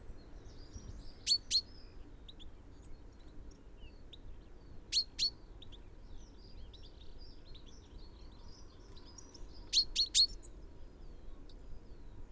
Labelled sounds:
Common Chaffinch (Fringilla coelebs)
- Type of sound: call